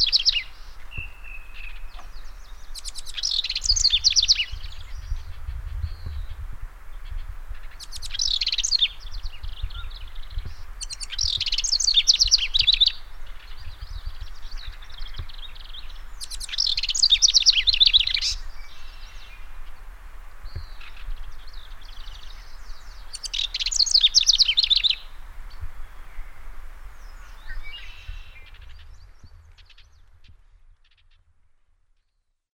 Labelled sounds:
House Wren (Troglodytes aedon)
- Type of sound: song